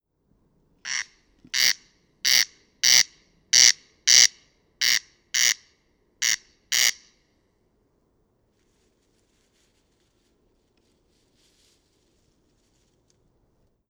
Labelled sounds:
Corn Crake (Crex crex)
- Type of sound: song
- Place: Ängsbacka, Umeå Municipality, Västerbottens län, Sweden
- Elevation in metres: 0
- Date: 2019-07-14 22:00
- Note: Bird walking in tall grass